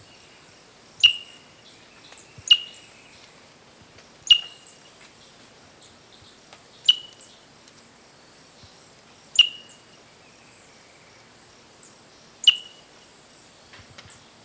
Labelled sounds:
Slaty Bristlefront (Merulaxis ater)
- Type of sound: call